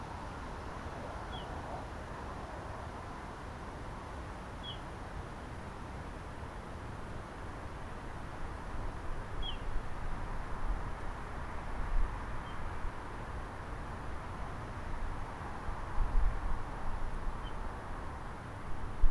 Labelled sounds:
Little Ringed Plover (Charadrius dubius)
- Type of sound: call, nocturnal flight call
- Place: Laulasmaa, Lääne-Harju Rural Municipality, Harju maakond, Estonia
- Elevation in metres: 30
- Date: 2020-07-22 23:58